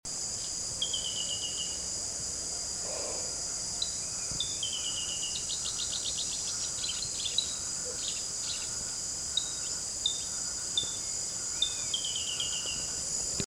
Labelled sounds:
Grey-breasted Crake (Laterallus exilis)
- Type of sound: call
- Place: Caño Lagunilla - Morelia, Caquetá, Colombia
- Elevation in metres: 240
- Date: 2021-12-12 17:00